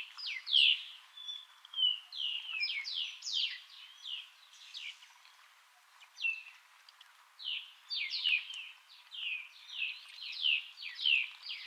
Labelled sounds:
White-browed Laughingthrush (Pterorhinus sannio)
- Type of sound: call